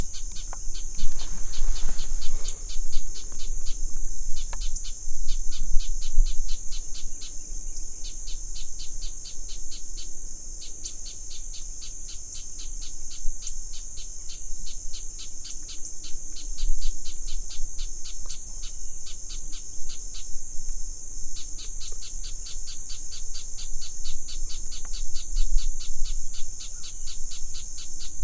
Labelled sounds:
Bell's Vireo (Vireo bellii)
- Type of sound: call
- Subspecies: bellii
- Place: 4 (near Mansfield), Red River Parish, Louisiana, United States
- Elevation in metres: 40
- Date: 2013-08-24 08:08
- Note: Just after XC216238